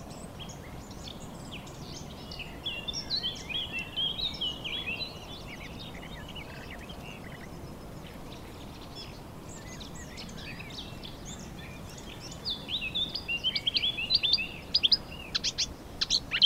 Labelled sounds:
Marsh Warbler (Acrocephalus palustris)
- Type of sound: song